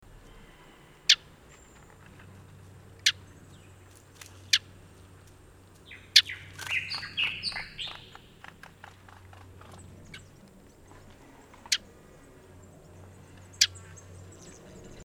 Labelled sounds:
Bahama Yellowthroat (Geothlypis rostrata)
- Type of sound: call
- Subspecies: tanneri
- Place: The Y, South Abaco, Bahamas
- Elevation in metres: 10
- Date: 2016-05-19 17:40
- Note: calls from the same bird as in XC331608, also in response to pishing